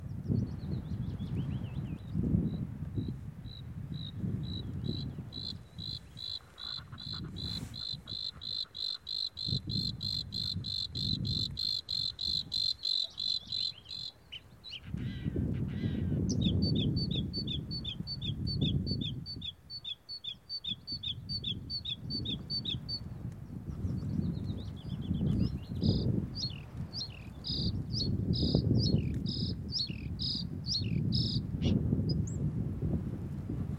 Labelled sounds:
Bluethroat (Luscinia svecica)
- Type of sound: song
- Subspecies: svecica
- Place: Km143 N, Labitnangi, Priuralsky District, Yamalo-Nenets Autonomous Okrug, Russian Federation
- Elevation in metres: 60
- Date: 2015-06-05 13:30